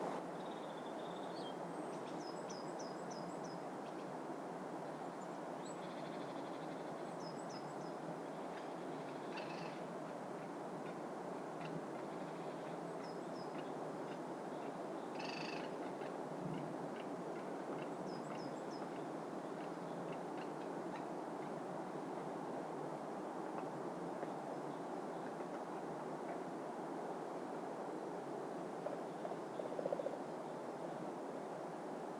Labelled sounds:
Eurasian Jay (Garrulus glandarius)
- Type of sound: call
- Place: Siebentischwald, Augsburg, Bavarian Swabia, Bavaria(katta 1), Germany
- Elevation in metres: 500
- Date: 2016-02-14 10:30
- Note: " call- like it is made by 'spring call - ritual' " -- in mixed forest -- sound was trapped